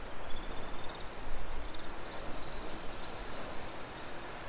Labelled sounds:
Alpine Swift (Tachymarptis melba)
- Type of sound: call
- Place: Baix Empordà (near Begur), Girona, Catalunya, Spain
- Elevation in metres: 90
- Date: 2020-07-05 11:30